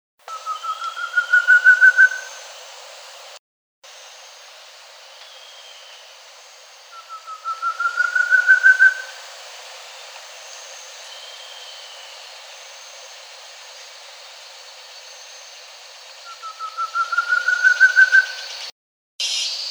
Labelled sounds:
Thicket Antpitta (Hylopezus dives)
- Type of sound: song
- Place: Rara Avis, Heredia Province, Costa Rica
- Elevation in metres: 700
- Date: 2002-04-18 00:00